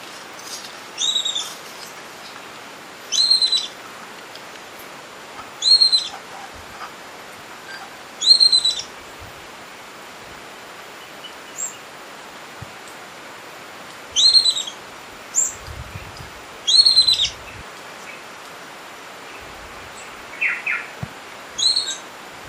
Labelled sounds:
Serra do Mar Tyrannulet (Phylloscartes difficilis)
- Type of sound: song
- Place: Antonina, Parana Pousada Vila Flor Sede Orninthos, Brazil
- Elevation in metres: 120
- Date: 2019-04-16 10:41